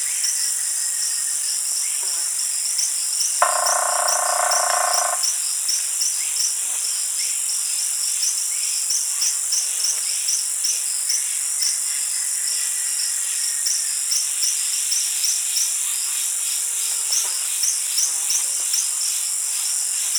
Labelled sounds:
Rufous-headed Woodpecker (Celeus spectabilis)
- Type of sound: drumming